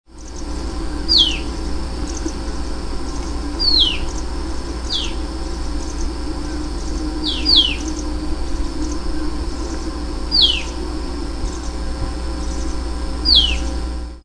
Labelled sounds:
Bolivian Tyrannulet (Zimmerius bolivianus)
- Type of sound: call?
- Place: Abra Marancunca, Puno, Peru
- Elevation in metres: 2110
- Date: 2011-05-29 10:40
- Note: After playback. Subanopy of montane forest about 5 m. off ground. Second bird audible in recording not seen